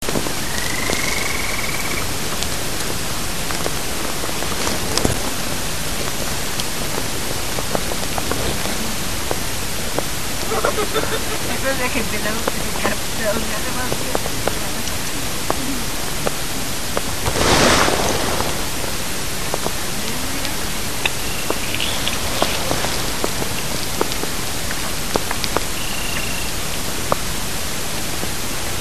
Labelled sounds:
Pale-bellied Tapaculo (Scytalopus griseicollis)
- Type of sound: song, song; then scolds
- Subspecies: gilesi
- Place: Filo Pamplona, Serrania de los Yariguies, Galan, Santander, 06º38’N, Colombia
- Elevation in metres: 3200
- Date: 2005-07-13 06:30